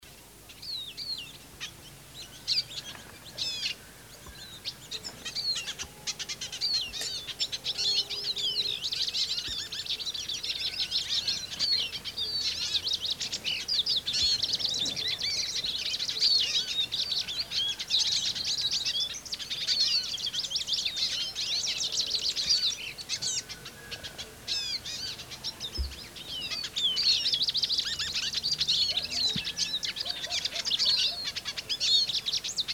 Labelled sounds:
Hooded Siskin (Spinus magellanicus)
- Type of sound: song
- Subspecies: capitalis
- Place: Azuay: upper Yunguilla Valley, Ecuador
- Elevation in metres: 1650
- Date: 2004-01-28 07:00